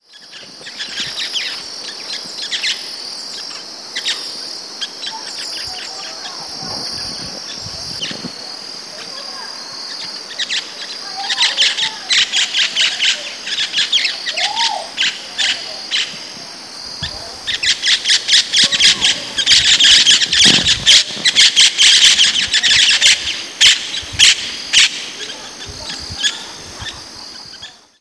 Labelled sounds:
Scaly-headed Parrot (Pionus maximiliani)
- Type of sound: song
- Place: Serra do Mar State Park. Cunha, Brazil
- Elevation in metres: 1100
- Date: 2013-05-03 12:00
- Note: Several birds flying over the forest